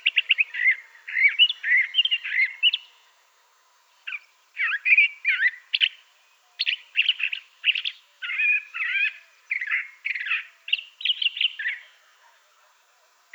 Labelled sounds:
Crissal Thrasher (Toxostoma crissale)
- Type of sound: song